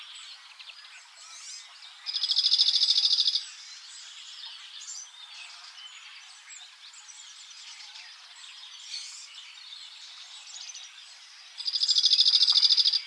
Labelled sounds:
Cirl Bunting (Emberiza cirlus)
- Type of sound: song
- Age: adult
- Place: Ervedal, Avis, Portalegre, Portugal
- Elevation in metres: 200
- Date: 2022-05-15 07:30
- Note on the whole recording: Editing: High-pass filter, some amplification. Recorder: Olympus LS-12 Microphone: Sennheiser MKE 600 shotgun